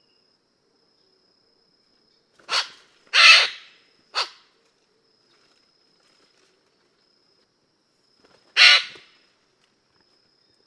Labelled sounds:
Western Parotia (Parotia sefilata)
- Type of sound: call